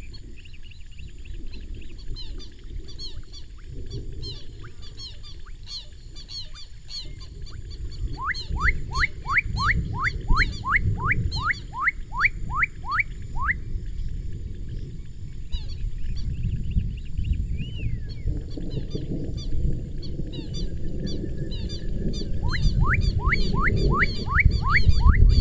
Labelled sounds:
Black-capped Donacobius (Donacobius atricapilla)